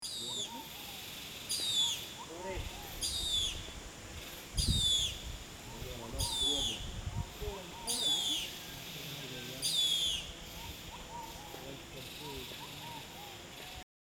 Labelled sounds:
Harpy Eagle (Harpia harpyja)
- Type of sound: call
- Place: Imataca Forest Reserve Bolívar State, Venezuela
- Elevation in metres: 320
- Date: 2014-04-06 09:00